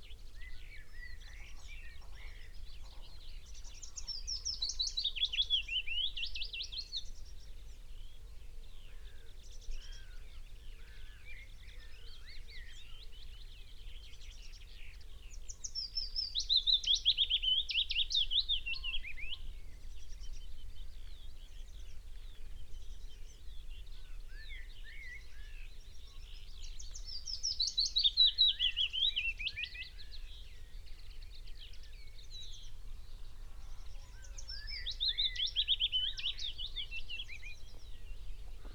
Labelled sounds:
Willow Warbler (Phylloscopus trochilus)
- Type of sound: song